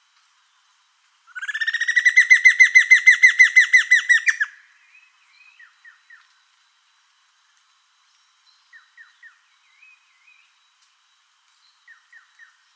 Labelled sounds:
Giant Antshrike (Batara cinerea)
- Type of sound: song
- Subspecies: cinerea
- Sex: male
- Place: Reserva Ecológica de Guapi Açu (REGUA), RJ, Brazil
- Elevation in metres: 30
- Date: 2015-08-27 08:30
- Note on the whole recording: After playback of it's own song, border of degraded Atlantic lowland evergreen forest. Seems to be present only seasonally a this location